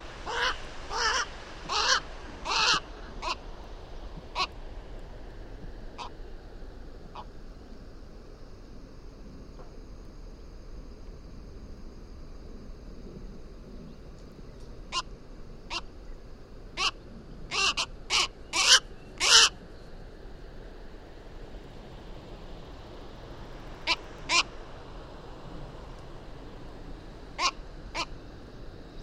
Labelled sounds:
Black-crowned Night Heron (Nycticorax nycticorax)
- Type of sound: call
- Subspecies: hoactli
- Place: Presa de los carros, Chietla, Puebla, Mexico
- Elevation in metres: 1100
- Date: 2016-08-09 20:00